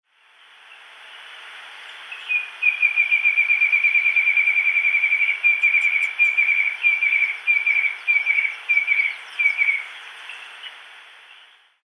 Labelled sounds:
Equatorial Antpitta (Grallaria saturata)
- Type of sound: song
- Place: Esmeraldas: Cayapachupa, Cordillera de Toisán, Cotacachi-Cayapas Ecological Reserve, Ecuador
- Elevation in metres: 3200